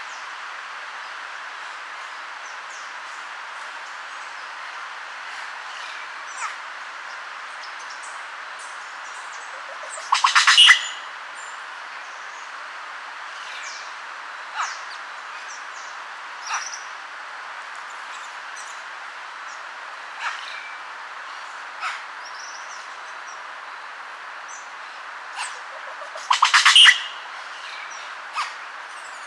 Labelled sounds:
Dusky-green Oropendola (Psarocolius atrovirens)
- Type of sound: song